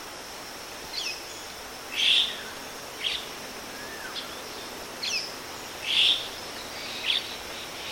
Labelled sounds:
Tanimbar Starling (Aplonis crassa)
- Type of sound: call
- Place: Yamdena, West Maluku Tenggara, Maluku, Indonesia
- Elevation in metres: 90
- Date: 2014-10-21 15:00